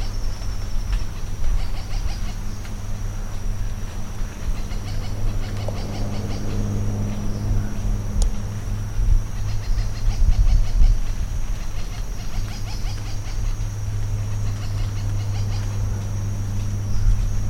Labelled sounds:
Guayaquil Woodpecker (Campephilus gayaquilensis)
- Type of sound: alarm call